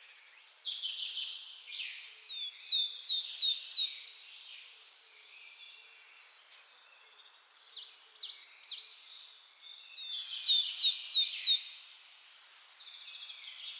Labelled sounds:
Willow Tit (Poecile montanus)
- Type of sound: song